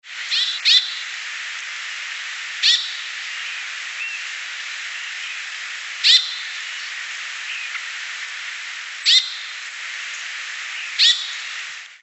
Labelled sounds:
Austral Thrush (Turdus falcklandii)
- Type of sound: call
- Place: PN Lanin-Lago Paimun, Neuquen, Argentina
- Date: 1999-02-07